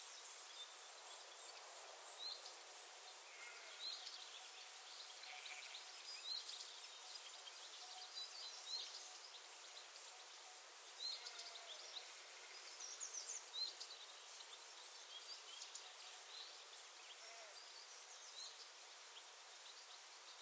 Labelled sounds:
Common Redstart (Phoenicurus phoenicurus)